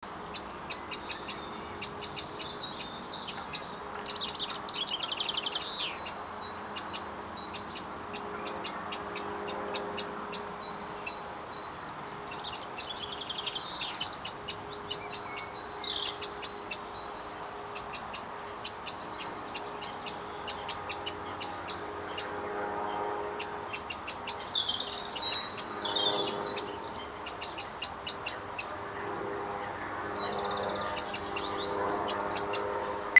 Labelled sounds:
Eurasian Wren (Troglodytes troglodytes)
- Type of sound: call
- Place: Send, Surrey, England, United Kingdom
- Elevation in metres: 25
- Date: 2002-04-20